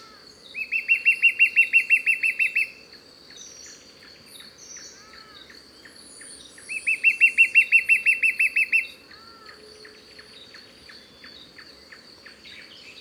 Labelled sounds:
East Amazonian Fire-eye (Pyriglena leuconota)
- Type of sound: song
- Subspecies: pernambucensis
- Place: Areia, Areia, Paraíba, Brazil
- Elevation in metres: 600
- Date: 2023-03-14 10:30